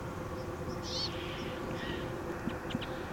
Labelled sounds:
Brambling (Fringilla montifringilla)
- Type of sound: flight call
- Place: Ménil, Mayenne, Pays de la Loire, France
- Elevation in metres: 20
- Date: 2021-11-11 15:00